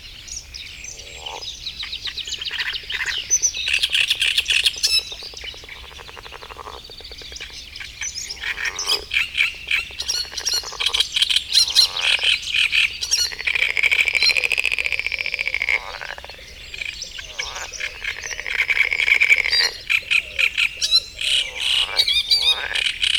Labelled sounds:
Marsh Frog (Pelophylax ridibundus)
- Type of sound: advertisement call